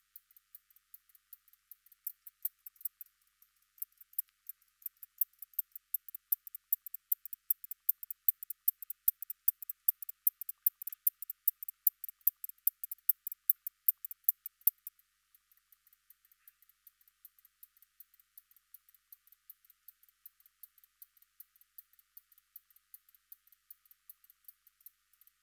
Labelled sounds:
Hvar Saw Bush-cricket (Barbitistes kaltenbachi)
- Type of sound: calling song